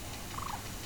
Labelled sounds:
Common Moorhen (Gallinula chloropus)
- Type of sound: nocturnal flight call
- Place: Rust En Natuur Camping Beek En Hei (near Otterlo), Ede, Gelderland, Netherlands
- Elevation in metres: 30
- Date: 2020-04-11 22:46